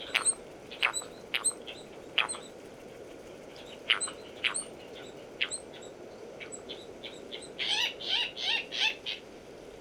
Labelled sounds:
White Tern (Gygis alba)
- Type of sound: flight call
- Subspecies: candida
- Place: Tuamotus Islands, The Tuamotu and Gambier Islands, France
- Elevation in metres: 0
- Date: 2021-01-25 16:00